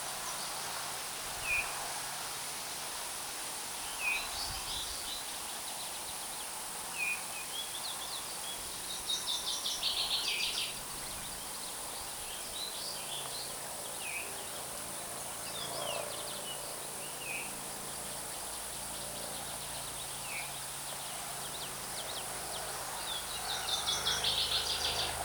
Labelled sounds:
Veery (Catharus fuscescens)
- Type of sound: call
- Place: Fire Brand Pass trail, GNP, Glacier County, Montana, United States
- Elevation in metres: 1600
- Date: 2017-06-25 14:32